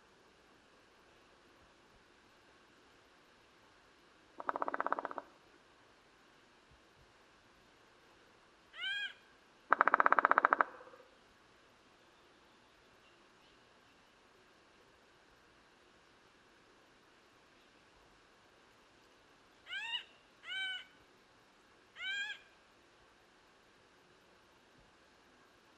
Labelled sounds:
Acorn Woodpecker (Melanerpes formicivorus)